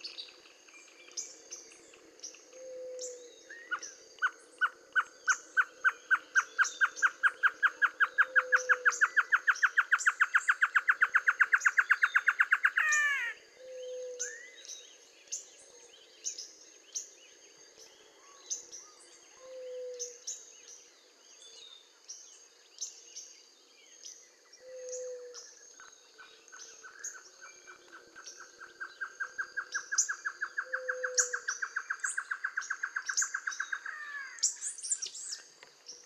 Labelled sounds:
Great Antshrike (Taraba major)
- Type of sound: song